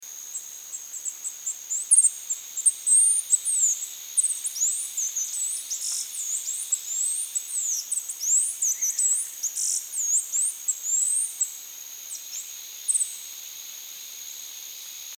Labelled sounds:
Yellow-shouldered Grosbeak (Parkerthraustes humeralis)
- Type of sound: song
- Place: Maycu NR, Zamora Chinchipe, Ecuador
- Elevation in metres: 1000
- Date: 2018-04-01